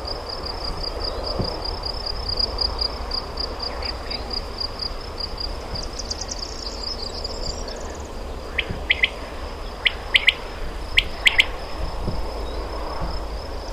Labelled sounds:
Common Quail (Coturnix coturnix)
- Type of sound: song